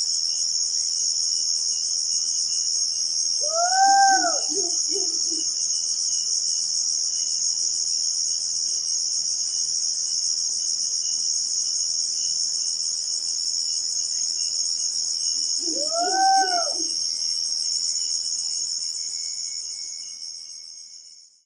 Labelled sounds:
Mottled Owl (Strix virgata)